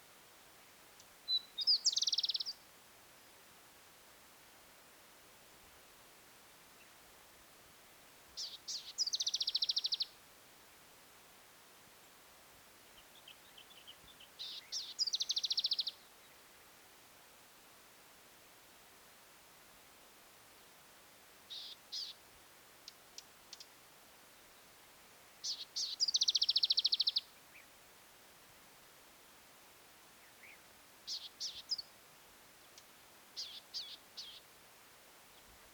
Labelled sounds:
Palestine Sunbird (Cinnyris osea)
- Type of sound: song
- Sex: male
- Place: Al Reeth, Al Reeth, Jazan, Saudi Arabia
- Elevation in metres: 1900
- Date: 2021-05-13 07:30